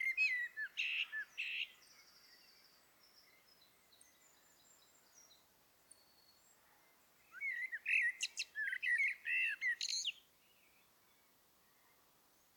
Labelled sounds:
Common Blackbird (Turdus merula)
- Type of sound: song